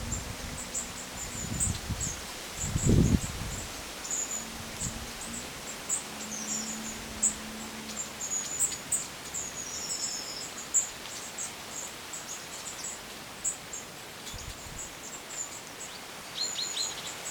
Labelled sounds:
Long-tailed Tit (Aegithalos caudatus)
- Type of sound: call